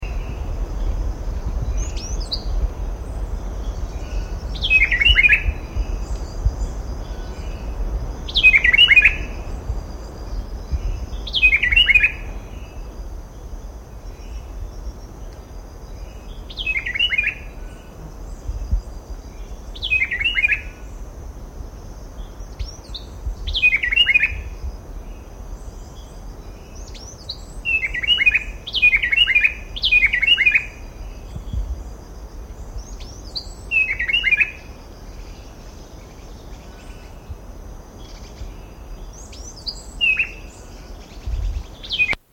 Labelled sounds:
Grey-breasted Wood Wren (Henicorhina leucophrys)
- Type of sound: song
- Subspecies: brunneiceps
- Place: Mindo area, Ecuador
- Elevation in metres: 1800
- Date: 1999-10-03 12:30